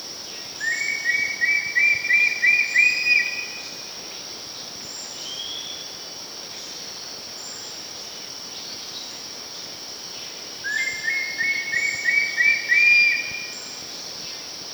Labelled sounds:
Changeable Hawk-Eagle (Nisaetus cirrhatus)
- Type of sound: begging call
- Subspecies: limnaeetus
- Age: juvenile
- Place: Peninsular Malaysia (near Simpang Pertang), Negeri Sembilan, Malaysia
- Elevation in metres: 130
- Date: 1984-08-06 15:30
- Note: Fledgling begging for food in forest canopy